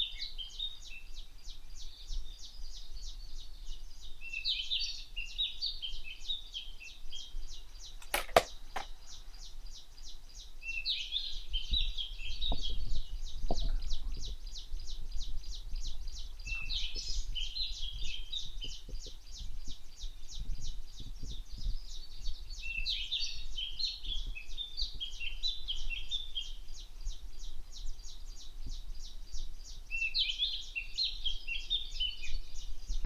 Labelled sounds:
Green-backed Flycatcher (Ficedula elisae)
- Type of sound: song